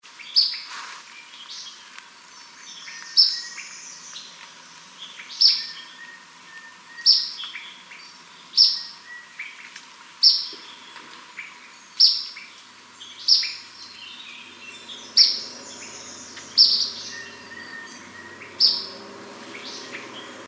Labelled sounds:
Ornate Flycatcher (Myiotriccus ornatus)
- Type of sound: song
- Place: Septimo Paraiso, Mindo, Pichincha, Ecuador
- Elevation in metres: 1400
- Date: 2014-12-24 06:30
- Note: Bird was calling from the canopy and actively flycatching. In the background there is Swainson's thrush giving "whit whit" alarm call and a pair of Rufous-breasted Antthrush are also singing